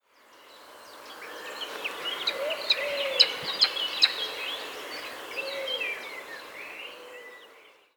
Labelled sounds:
Peregrine Falcon (Falco peregrinus)
- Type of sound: call
- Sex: male
- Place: Avesa, Verona, Veneto, Italy
- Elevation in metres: 100
- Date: 2018-03-25 11:00